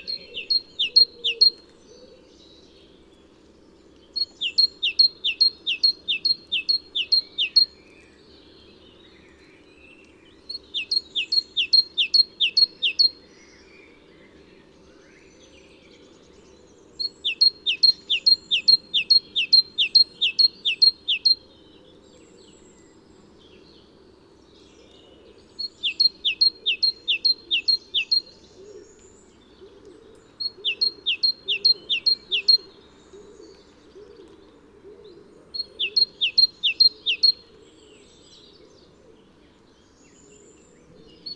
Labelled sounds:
Great Tit (Parus major)
- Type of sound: song